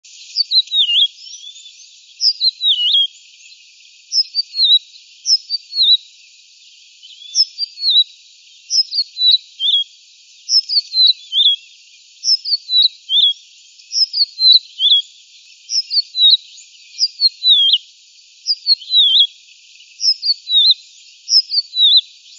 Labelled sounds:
Short-winged Cisticola (Cisticola brachypterus)
- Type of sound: song
- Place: Bugungu Airstrip, Murchinson Falls National Park, Uganda
- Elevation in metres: 800
- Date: 2011-07-08 07:13
- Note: Calling from the top of a tall tree with a dead crown at Bugungu Airstrip, Murchinson Falls NP on the South bank of the Nile